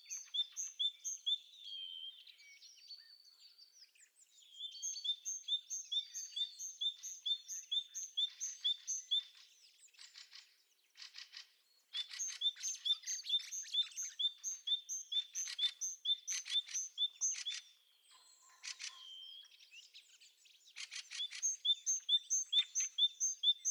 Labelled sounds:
Great Tit (Parus major)
- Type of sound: song